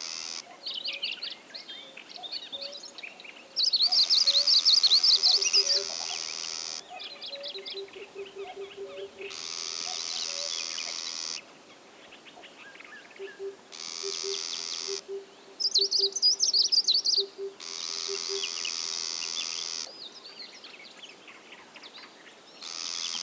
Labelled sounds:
Chinese Bush Warbler (Locustella tacsanowskia)
- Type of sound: song